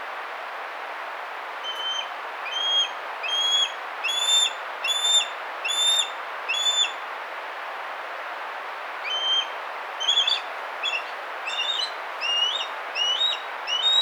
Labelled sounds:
Harris's Hawk (Parabuteo unicinctus)